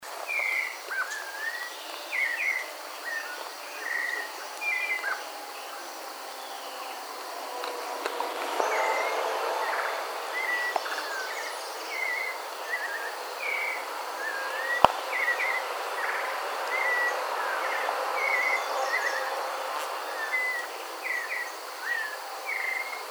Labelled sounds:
White-necked Thrush (Turdus albicollis)
- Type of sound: call, song
- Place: Nor Yungas, La Paz Department, Bolivia
- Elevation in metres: 1600
- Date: 2008-09-19 16:30
- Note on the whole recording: Response to playback from an unseen bird singing (and another calling in the background) upslope from a tongue of humid upper tropical woodland along gully in otherwise fairly barren slope. The elevation and habitat seem good for T. a. contemptus, but without having seen the bird, I'm not certain, it could also be something like T. hauxwelli (so high?) or perhaps T. rufiventris (not known so far west?). These are three cuts with the breaks where a vehicle passed